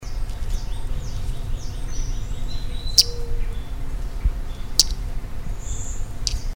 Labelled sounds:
Red-billed Emerald (Chlorostilbon gibsoni)
- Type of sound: song
- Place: Parque Nacional Natural Macuira, Colombia
- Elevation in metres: 500
- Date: 2005-07-05 08:00